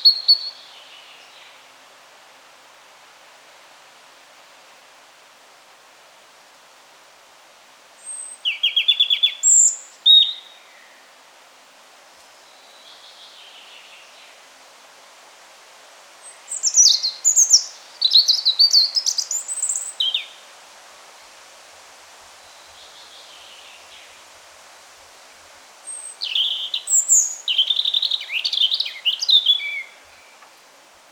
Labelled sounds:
European Robin (Erithacus rubecula)
- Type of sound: song